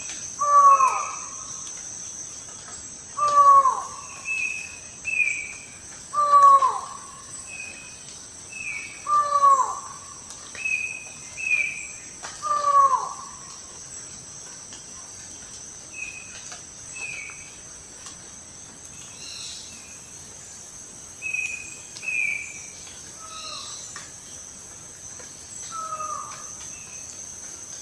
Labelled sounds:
Collared Forest Falcon (Micrastur semitorquatus)
- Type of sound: song